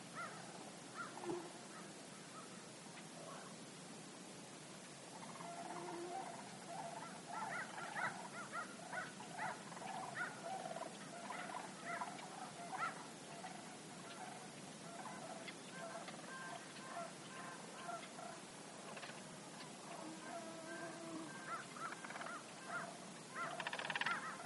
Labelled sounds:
Sandhill Crane (Antigone canadensis)
- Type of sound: call